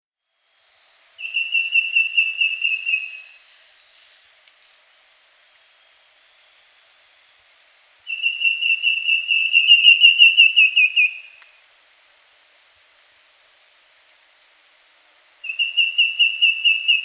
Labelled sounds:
Allpahuayo Antbird (Percnostola arenarum)
- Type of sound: song
- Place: Allpahuayo - Mishana Reserve, Loreto, Peru
- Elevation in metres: 120
- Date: 2010-07-20 7:00